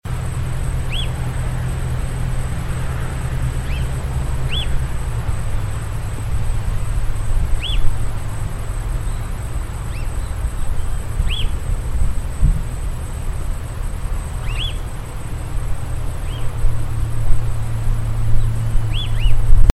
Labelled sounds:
Lesser Elaenia (Elaenia chiriquensis)
- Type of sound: call
- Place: Pirassununga, São Paulo, Brazil
- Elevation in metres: 650
- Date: 2010-11-11 16:00
- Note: FNJV 30283